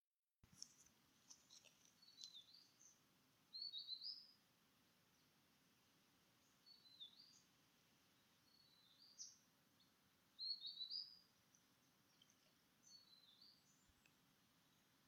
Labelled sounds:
Grey-headed Canary-flycatcher (Culicicapa ceylonensis)
- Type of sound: song
- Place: Mawphlang Sacred Forest, Synrang Kaban, East Khasi Hills, Meghalaya, India
- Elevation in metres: 1800
- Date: 2020-02-18 11:00
- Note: Mixed evergreen primary forest. Slight filtering done to reduce background noise